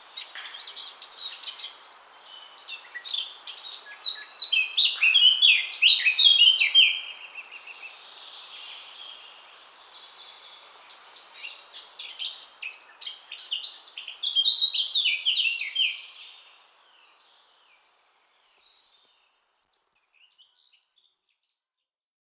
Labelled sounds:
Hawfinch (Coccothraustes coccothraustes)